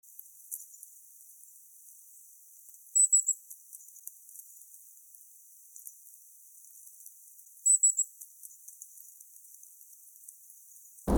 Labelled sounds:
Willow Tit (Poecile montanus)
- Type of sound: flight call
- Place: Cheboksary, gorod Cheboksary, Республика Чувашская - Чувашия, Russian Federation
- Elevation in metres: 190
- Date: 2014-03-24 15:30